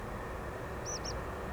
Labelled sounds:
Tree Pipit (Anthus trivialis)
- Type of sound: nocturnal flight call
- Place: Bondues, Nord, Hauts-de-France, France
- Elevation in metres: 20
- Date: 2020-09-11 03:30
- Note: M Call